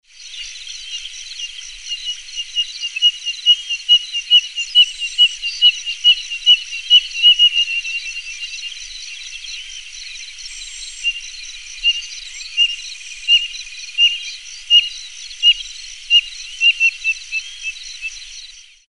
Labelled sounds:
Spotted Nothura (Nothura maculosa)
- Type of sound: song
- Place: Tapalque, Buenos Aires, Argentina
- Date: 2004-04-01